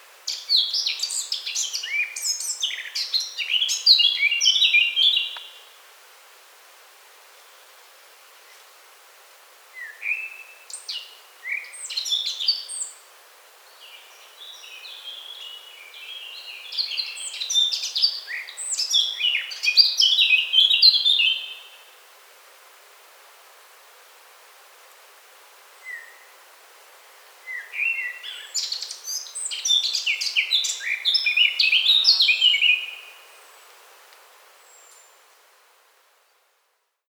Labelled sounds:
Eurasian Blackcap (Sylvia atricapilla)
- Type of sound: song